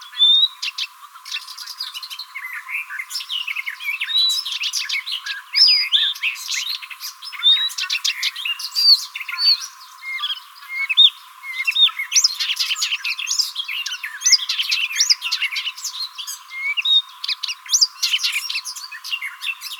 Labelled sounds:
Blyth's Reed Warbler (Acrocephalus dumetorum)
- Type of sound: song